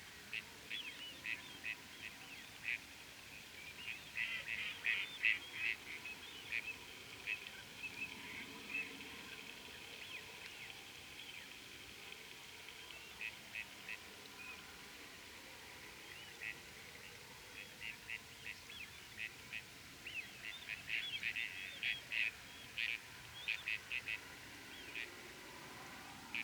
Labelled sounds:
Gadwall (Mareca strepera)
- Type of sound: call, nocturnal flight call
- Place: Radonvilliers, Aube, Grand Est, France
- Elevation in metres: 140
- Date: 2022-01-01 00:00